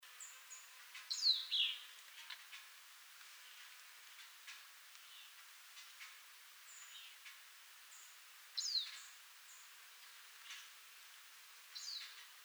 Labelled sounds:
Hooded Grosbeak (Hesperiphona abeillei)
- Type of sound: call, song
- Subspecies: pallida
- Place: Mesa de Arturo area, above Urique, Chihuahua, Mexico
- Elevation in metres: 2200
- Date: 2013-08-12 12:23